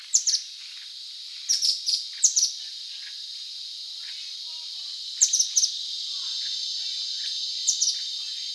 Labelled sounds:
Spotted Greenbul (Ixonotus guttatus)
- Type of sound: call
- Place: Ajebandele, Ijebu East, Ogun State, Nigeria
- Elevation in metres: 80
- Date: 2018-02-01 11:00
- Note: typical sharp and high-pitched calls